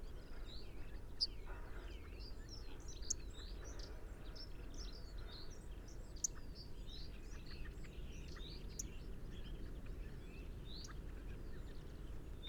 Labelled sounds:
Yellowhammer (Emberiza citrinella)
- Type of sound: song